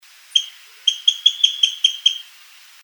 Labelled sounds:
Scale-crested Pygmy Tyrant (Lophotriccus pileatus)
- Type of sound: song
- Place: RNA Arrierito Anioqueño, Colombia
- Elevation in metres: 1600
- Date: 2013-03-18